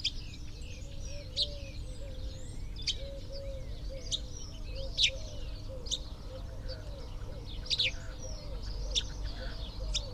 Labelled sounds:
Eurasian Tree Sparrow (Passer montanus)
- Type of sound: call